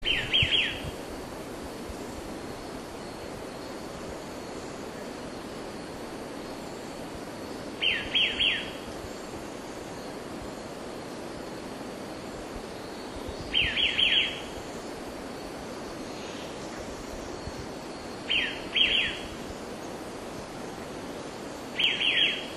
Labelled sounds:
Yungas Manakin (Chiroxiphia boliviana)
- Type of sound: song
- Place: Cock-of-the-Rock Lodge, San Pedro, Pilcopata Road, Dpto. Cusco, Peru
- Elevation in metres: 1500
- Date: 2006-04-30 7:00